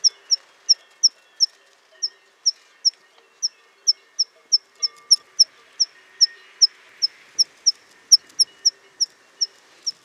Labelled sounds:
Water Pipit (Anthus spinoletta)
- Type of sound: alarm call, alarms in flight, flight call
- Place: Le Reposoir, Haute-Savoie, Auvergne-Rhône-Alpes, France
- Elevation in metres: 1800
- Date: 2020-06-06 17:00